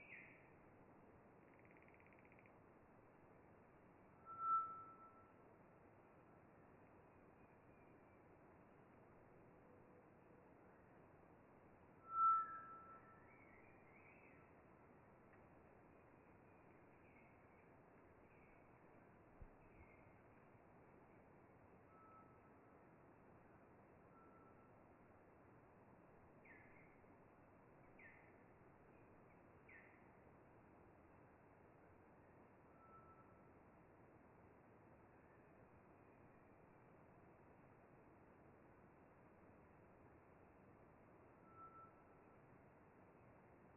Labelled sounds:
Solitary Tinamou (Tinamus solitarius)
- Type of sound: call